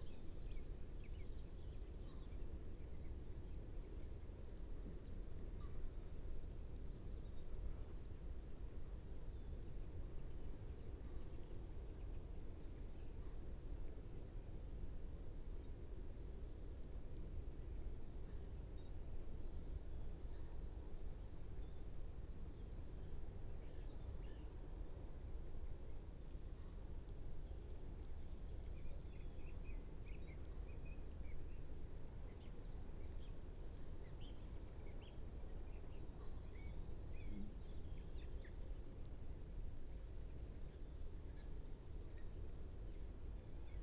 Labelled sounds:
Common Blackbird (Turdus merula)
- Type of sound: call